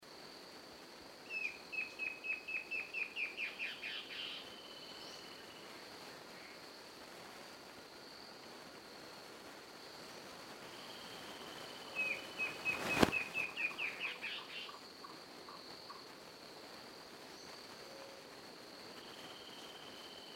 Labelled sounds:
Spix's Warbling Antbird (Hypocnemis striata)
- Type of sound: song
- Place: Parauapebas, State of Pará, Brazil
- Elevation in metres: 200
- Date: 2019-09-19 07:30